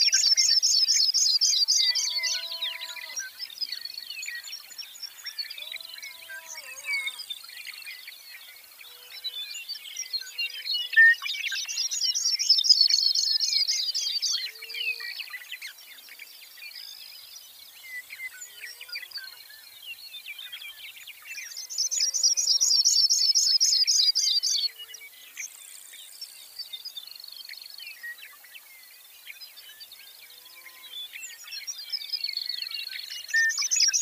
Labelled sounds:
Sprague's Pipit (Anthus spragueii)
- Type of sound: flight song